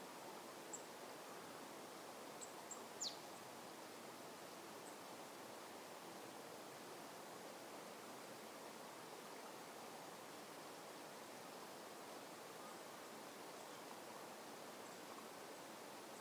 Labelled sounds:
Marsh Tit (Poecile palustris)
- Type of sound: call